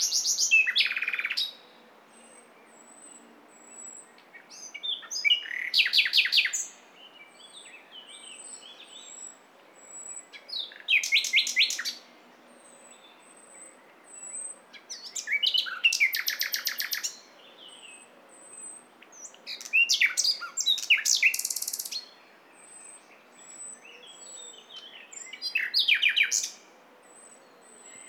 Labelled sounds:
Common Nightingale (Luscinia megarhynchos)
- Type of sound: song